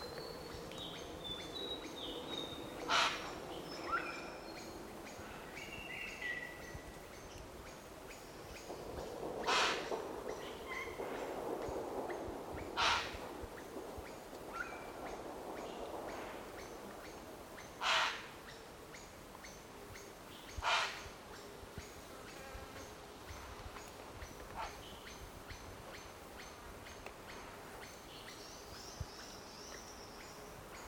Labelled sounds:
Crested Satinbird (Cnemophilus macgregorii)
- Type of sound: call